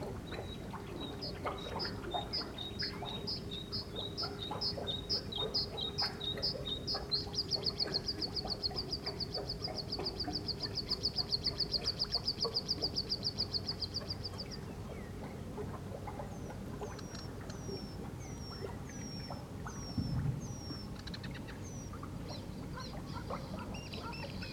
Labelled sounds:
Bluethroat (Luscinia svecica)
- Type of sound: song